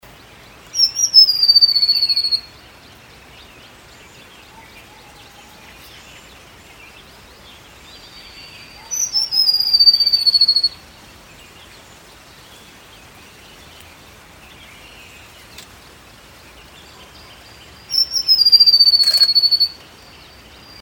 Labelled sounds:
Grey-throated Babbler (Stachyris nigriceps)
- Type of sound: song
- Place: Pemagatsel, Pemagatshel, Bhutan
- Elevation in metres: 600
- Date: 2019-03-22 07:00